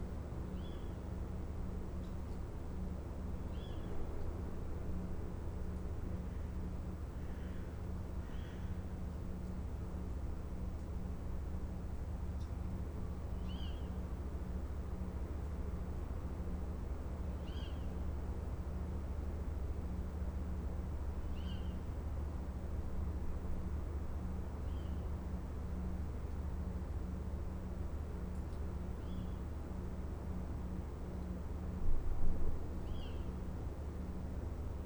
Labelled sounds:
Tawny Owl (Strix aluco)
- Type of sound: nocturnal flight call
- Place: Dunkerque, Nord, Hauts-de-France, France
- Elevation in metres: 10
- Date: 2024-03-25 00:51